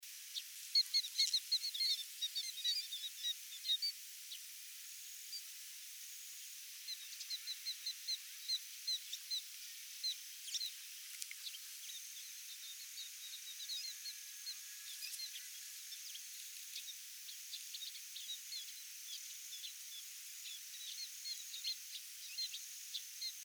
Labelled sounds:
Grey-banded Mannikin (Lonchura vana)
- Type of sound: call
- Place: Anggi, Pegunungan Arfak, Papua Barat, Indonesia
- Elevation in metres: 2000
- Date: 2018-11-23 09:49